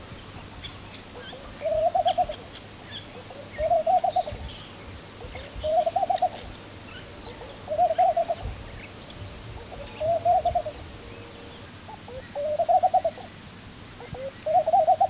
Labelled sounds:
Laughing Dove (Spilopelia senegalensis)
- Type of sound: song
- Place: Shreenagar Rural, Bharatpur, Rajasthan, India
- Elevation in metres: 180
- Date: 1986-02-15 11:20
- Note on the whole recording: One in small Acacias, a second bird replying in distance. In dry, open acacia forest